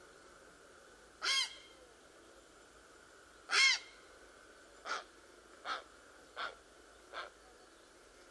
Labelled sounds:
Grey Heron (Ardea cinerea)
- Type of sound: flight call
- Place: Hyères, Var, Provence-Alpes-Côte d'Azur, France
- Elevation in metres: 0
- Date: 2017-11-03 09:30